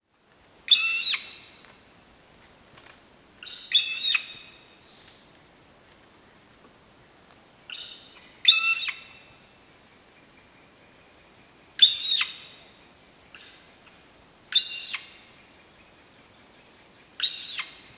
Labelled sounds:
Black Woodpecker (Dryocopus martius)
- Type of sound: call, song
- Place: Naharkhoran trail, Gorgan, Golestan Province, Iran
- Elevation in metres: 950
- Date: 2019-11-22 13:15
- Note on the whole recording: High-pass filtered (200Hz, 6dB)